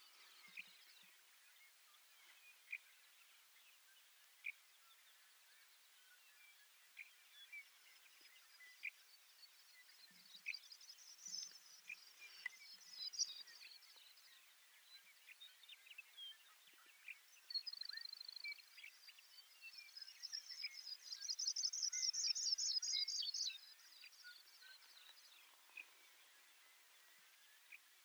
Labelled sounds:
Sprague's Pipit (Anthus spragueii)
- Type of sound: flight song